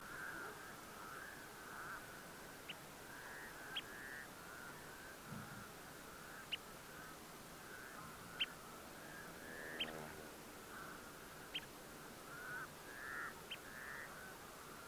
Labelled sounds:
Kentish Plover (Charadrius alexandrinus)
- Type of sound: call, nocturnal flight call
- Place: Bayankhongor, Mongolia
- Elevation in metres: 1200
- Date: 2017-05-25 09:00